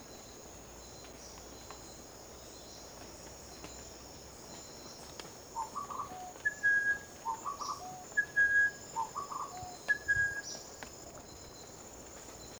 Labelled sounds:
Song Wren (Cyphorhinus phaeocephalus)
- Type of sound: song